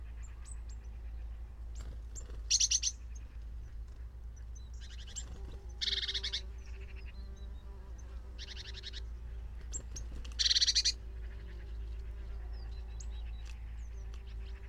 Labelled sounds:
Great Tit (Parus major)
- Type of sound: call
- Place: Ballymoney, Wexford, County Wexford, Ireland
- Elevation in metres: 40
- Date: 2022-08-25 09:00